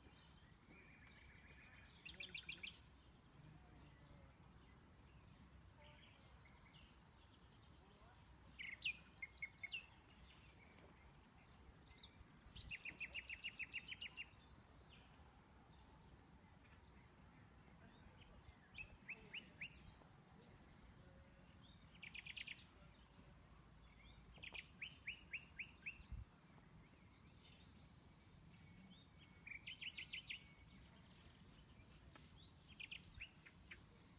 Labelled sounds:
Common Nightingale (Luscinia megarhynchos)
- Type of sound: song